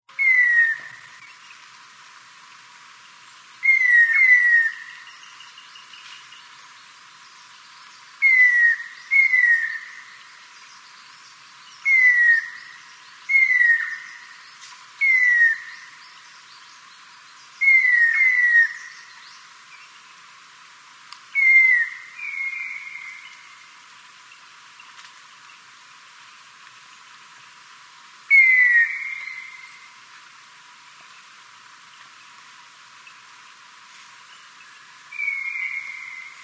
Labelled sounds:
Rufous-faced Antpitta (Grallaria erythrotis)
- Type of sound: call
- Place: Old road Cochabamba - Villa Tunari; Carrasco NP, Cochabamba, Bolivia
- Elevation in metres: 450
- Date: 1997-10-02 11:32
- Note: At least two birds. At 2175 m